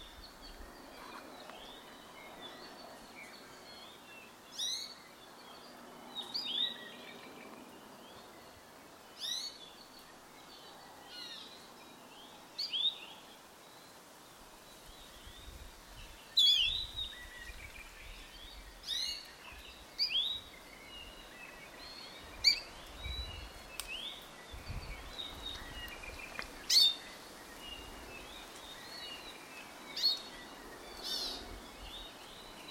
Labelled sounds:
Hawaii Creeper (Loxops mana)
- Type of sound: call